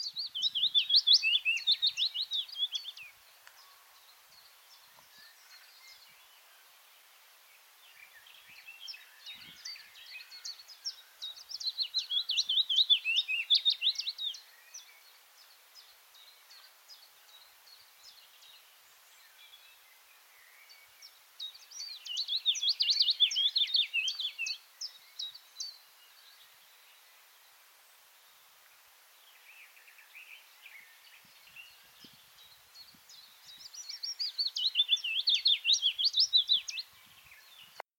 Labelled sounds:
Willow Warbler (Phylloscopus trochilus)
- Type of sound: song
- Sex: male
- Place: The Hurtwood, Surrey, England, United Kingdom
- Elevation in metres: 180
- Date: 2020-05-25 06:55